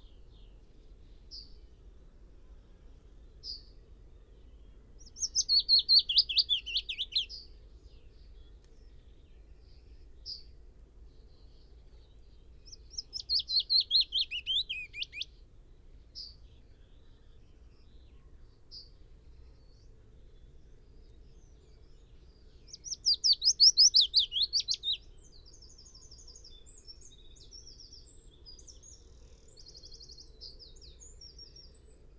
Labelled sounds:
Willow Warbler (Phylloscopus trochilus)
- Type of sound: song